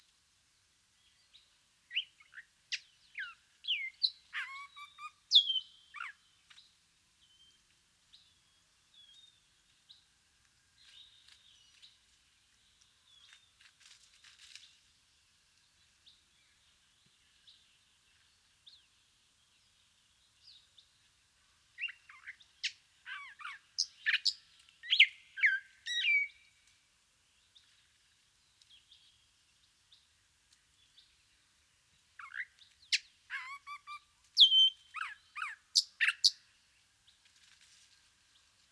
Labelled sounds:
Ocellated Thrasher (Toxostoma ocellatum)
- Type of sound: song
- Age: adult
- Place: San Pablo Etla, San Pablo Etla, Oaxaca, Mexico
- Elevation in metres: 1700
- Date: 2021-04-02 07:30